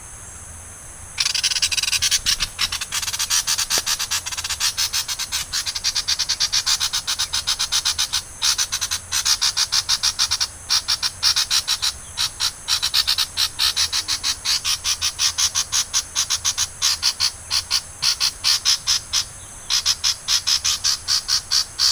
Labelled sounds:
Bay Wren (Cantorchilus nigricapillus)